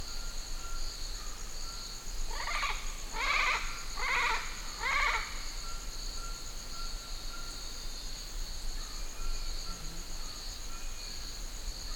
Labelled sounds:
Yellow-crowned Amazon (Amazona ochrocephala)
- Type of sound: call, song, subsong
- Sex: female, male
- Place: Orquidea del Manu, Abuná, Departamento de Pando, Bolivia
- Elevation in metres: 140
- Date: 2021-10-03 18:15